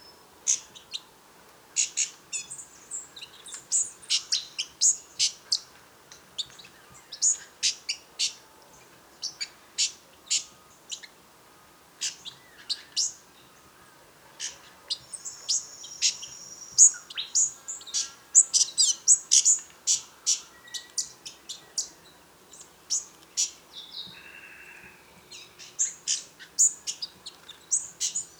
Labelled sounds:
Tasmanian Thornbill (Acanthiza ewingii)
- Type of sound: call